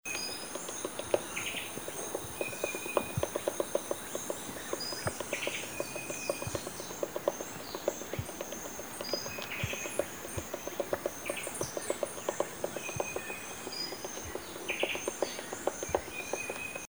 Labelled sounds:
Stripe-cheeked Woodpecker (Piculus callopterus)
- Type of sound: drumming
- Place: Altos del Torreón, Altos de Cerro Azul, Panama
- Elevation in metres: 800
- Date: 2013-05-11 09:30